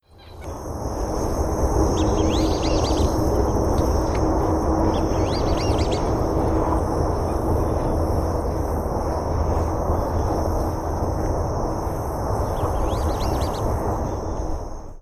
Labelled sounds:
Black-bellied Whistling Duck (Dendrocygna autumnalis)
- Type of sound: flight call
- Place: Boynton Beach, Palm Beach County, Florida, United States
- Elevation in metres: 10
- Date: 2016-09-30 09:00